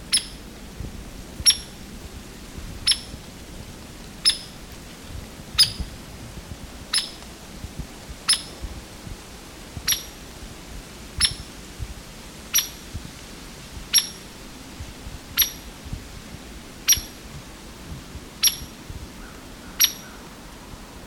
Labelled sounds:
Hairy Woodpecker (Leuconotopicus villosus)
- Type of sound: call